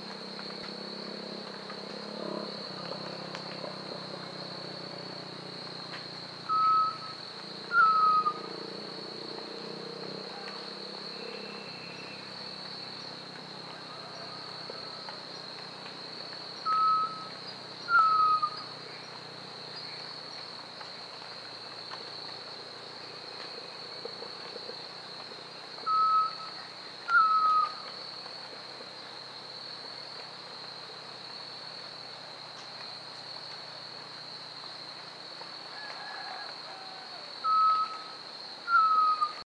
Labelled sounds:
Mindanao Scops Owl (Otus mirus)
- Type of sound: song